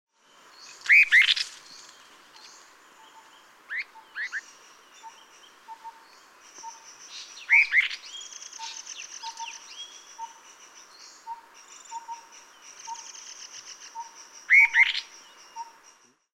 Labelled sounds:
Streak-breasted Scimitar Babbler (Pomatorhinus ruficollis)
- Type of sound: call
- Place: Eagle Nest, Lama camp area, Arrunachal Pradesh, India
- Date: 2018-03-29 18:30